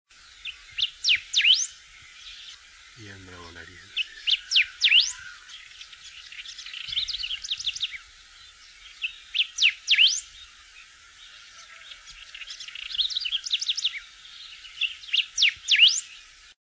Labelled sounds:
Golden-billed Saltator (Saltator aurantiirostris)
- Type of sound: song
- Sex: male
- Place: Paclín, Catamarca, Argentina
- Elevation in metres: 1100
- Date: 2005-11-20 10:30
- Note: Songs of a perched male